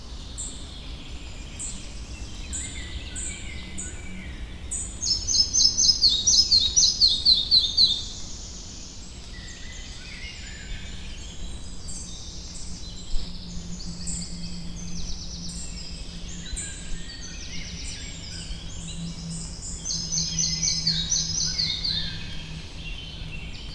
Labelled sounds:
Red-breasted Flycatcher (Ficedula parva)
- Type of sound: song
- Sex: male
- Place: Schwalm-Eder-Kreis (near Oberaula), Kassel, Hessen, Germany
- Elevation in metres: 500
- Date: 2014-05-23 09:00
- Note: second calendar year